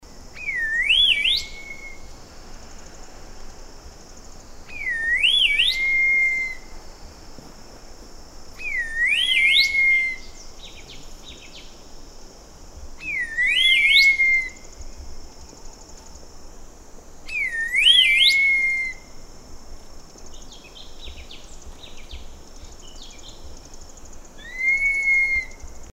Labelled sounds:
Blue-winged Laughingthrush (Trochalopteron squamatum)
- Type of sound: call, song
- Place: Tingtibi, Zhemgang, Bhutan
- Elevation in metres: 550
- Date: 2012-11-13 13:00
- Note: Several birds in thick cover, possible duet? After playback of XC114780 but they never came out into the open and continued to sing and call like this long after I'd used the playback of the the previous song